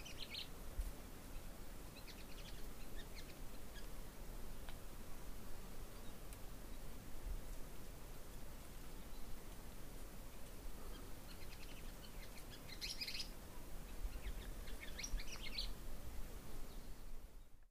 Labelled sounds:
African Paradise Flycatcher (Terpsiphone viridis)